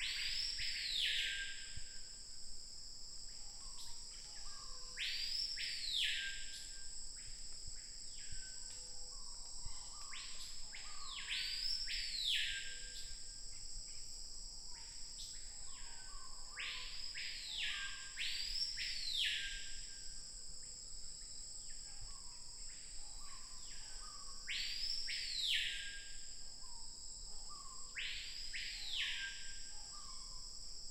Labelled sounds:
Screaming Piha (Lipaugus vociferans)
- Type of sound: song